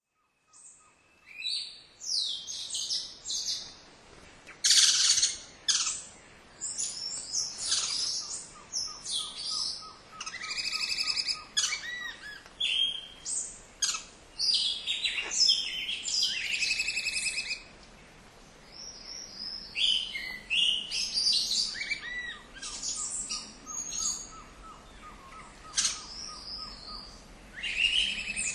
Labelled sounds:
Grey-hooded Attila (Attila rufus)
- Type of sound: alarm call, call, duet, song, duet song
- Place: Estrada da Fazenda, Ubatuba, São Paulo, Brazil
- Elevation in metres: 10
- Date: 2017-08-26 08:01